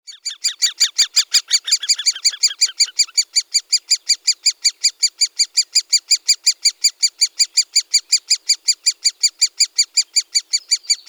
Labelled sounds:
Great Spotted Woodpecker (Dendrocopos major)
- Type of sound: alarm call, begging call
- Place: Östen, Västergötland, Sweden
- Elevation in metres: 70
- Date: 1975-06-09 00:00